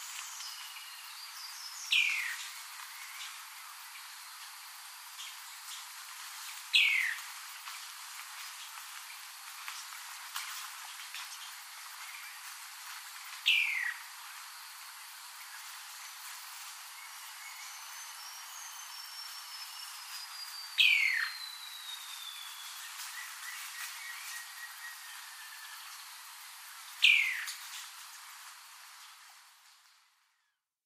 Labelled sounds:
Spot-backed Antshrike (Hypoedaleus guttatus)
- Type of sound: call
- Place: Parque Estadual Intervales, SP, Brazil
- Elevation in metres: 800
- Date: 2016-09-11 09:30